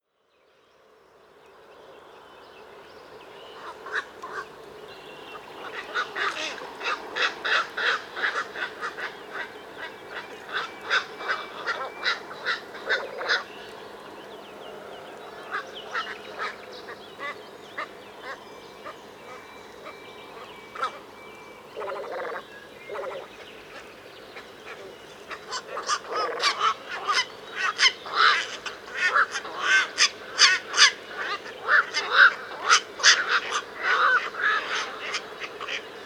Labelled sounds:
Western Cattle Egret (Bubulcus ibis)
- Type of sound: call, from a colony with Night Heron and Cattle Egret
- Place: Palude di Pellegrina, Verona, Veneto, Italy
- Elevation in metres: 20
- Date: 2013-05-05 06:00